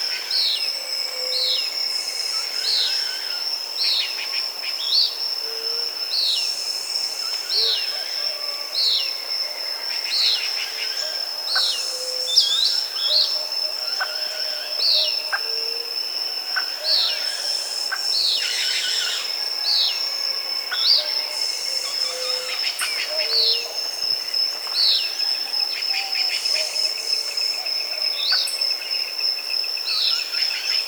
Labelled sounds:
Greenish Elaenia (Myiopagis viridicata)
- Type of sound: song
- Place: Mana Dulce, Cundinamarca, Colombia
- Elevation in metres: 380
- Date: 2020-06-09 05:30